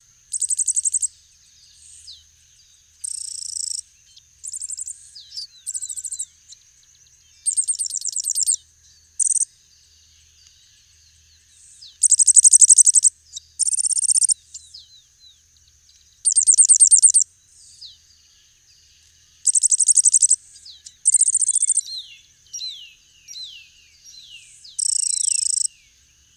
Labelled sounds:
Yellow-faced Grassquit (Tiaris olivaceus)
- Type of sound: song
- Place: Chiquilá, Lázaro Cárdenas Municipality, Quintana Roo, Mexico
- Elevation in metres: 0
- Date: 2018-08-04 07:00